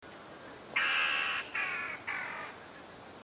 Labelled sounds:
Western Jackdaw (Coloeus monedula)
- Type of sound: flight call
- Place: island Schiermonnikoog, Netherlands
- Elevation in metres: 0
- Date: 2013-09-28 08:30